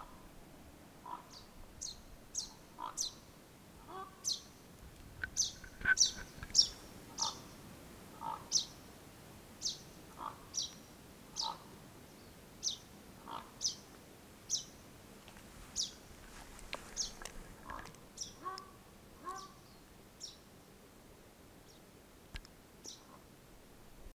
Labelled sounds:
Berthelot's Pipit (Anthus berthelotii)
- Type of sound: call